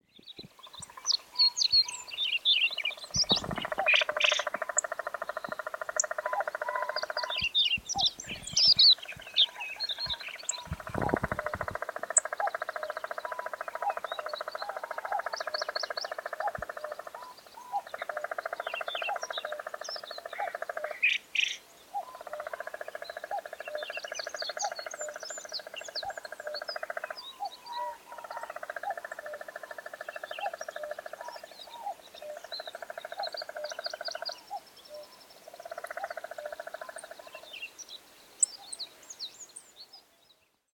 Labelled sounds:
Oriental Stork (Ciconia boyciana)
- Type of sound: clatter
- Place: Muraviovka Park, Russian Federation
- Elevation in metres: 120
- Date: 2016-05-23 11:00